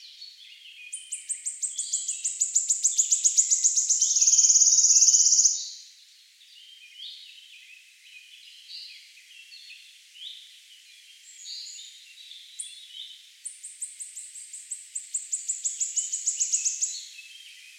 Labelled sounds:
Wood Warbler (Phylloscopus sibilatrix)
- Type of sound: song
- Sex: male
- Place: Dienné, Vienne, Nouvelle-Aquitaine, France
- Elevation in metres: 140
- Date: 2021-05-15 12:40
- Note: F2 + EM272